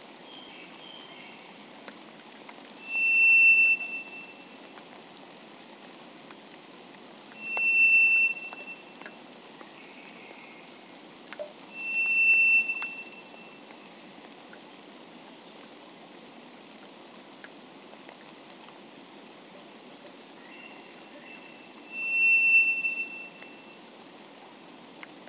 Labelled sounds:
White's Thrush (Zoothera aurea)
- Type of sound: song